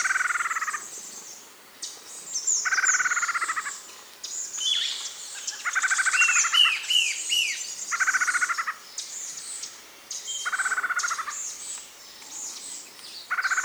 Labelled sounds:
Planalto Slaty Antshrike (Thamnophilus pelzelni)